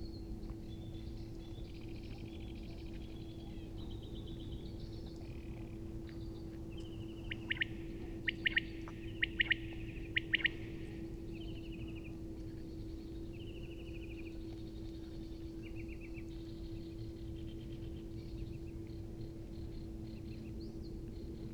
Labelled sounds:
Common Quail (Coturnix coturnix)
- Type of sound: song